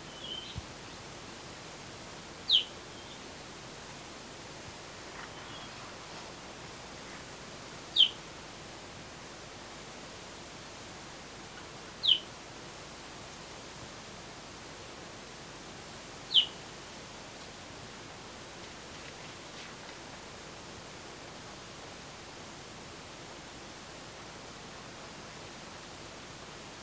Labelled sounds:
Slaty-crowned Antpitta (Grallaricula nana)
- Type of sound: call